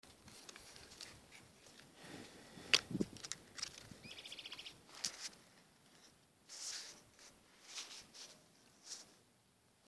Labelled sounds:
Bran-colored Flycatcher (Myiophobus fasciatus)
- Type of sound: song
- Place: San José de Maipo (near Santiago), Cordillera Province, Santiago Metropolitan Region, Chile
- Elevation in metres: 2600
- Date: 2014-03-06 13:00